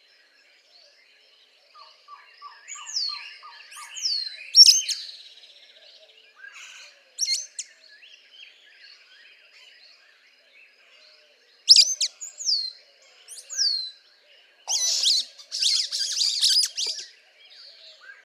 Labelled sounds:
Sulphur-bellied Flycatcher (Myiodynastes luteiventris)
- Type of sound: call